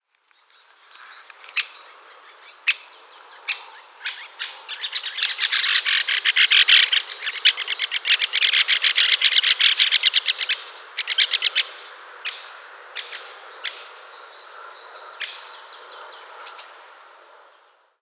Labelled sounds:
Great Spotted Woodpecker (Dendrocopos major)
- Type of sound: call
- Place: Egmond-Binnen, Bergen, Noord-Holland, Netherlands
- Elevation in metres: 10
- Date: 2018-02-17 10:00
- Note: Four individuals in conflict